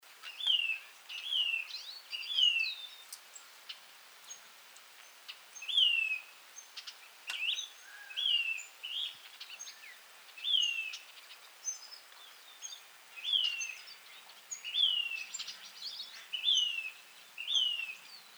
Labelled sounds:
Say's Phoebe (Sayornis saya)
- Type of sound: song
- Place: Portal, Arizona, United States
- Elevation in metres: 1400
- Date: 2009-05-27 09:25